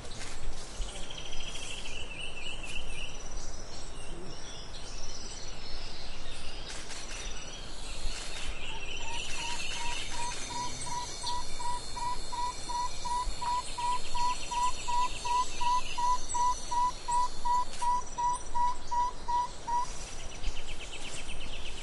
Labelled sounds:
Spotted Bamboowren (Psilorhamphus guttatus)
- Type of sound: song